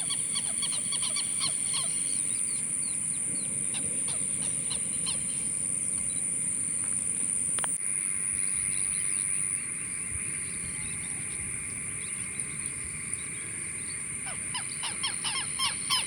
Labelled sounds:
Southern Lapwing (Vanellus chilensis)
- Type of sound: call